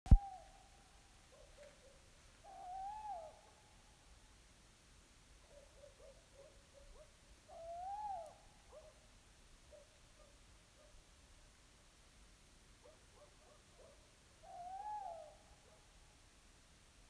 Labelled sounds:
Tawny Owl (Strix aluco)
- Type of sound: call, song, subsong
- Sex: male
- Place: Uppsala, Uppsala län, Sweden
- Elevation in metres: 30
- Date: 2021-03-05 21:05